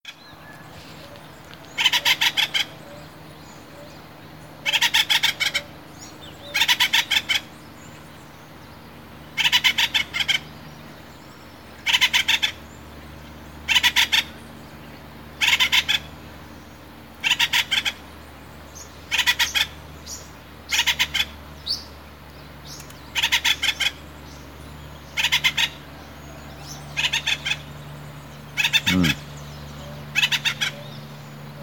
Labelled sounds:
Acorn Woodpecker (Melanerpes formicivorus)
- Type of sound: call
- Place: Reserva La Romera, Sabaneta, Antioquia, Colombia
- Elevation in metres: 1900
- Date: 2018-11-04 6:50